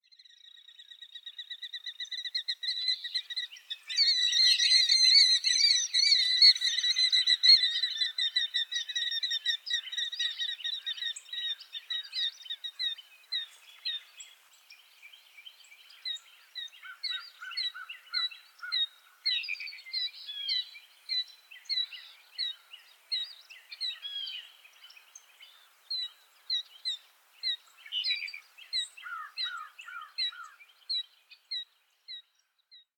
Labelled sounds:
Killdeer (Charadrius vociferus)
- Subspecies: vociferus
- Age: adult
- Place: Skidaway Island, Chatham County, GA USA, United States
- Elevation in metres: 0
- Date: 2021-01-30 08:30
- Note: A flock of 15 Killdeer on an isolated mud flat, part of a small dredge spoils site. They are usually present there throughout the winter months